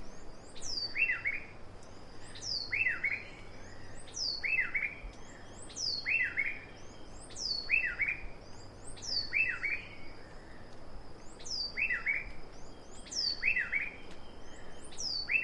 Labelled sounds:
Grey-breasted Wood Wren (Henicorhina leucophrys)
- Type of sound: song